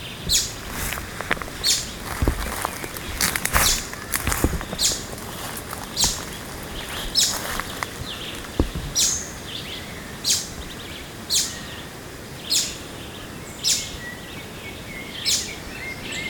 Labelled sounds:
Buff-browed Foliage-gleaner (Syndactyla rufosuperciliata)
- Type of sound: call
- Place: PP Urugua-i, Misiones, Argentina
- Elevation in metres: 320
- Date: 2018-12-02 11:00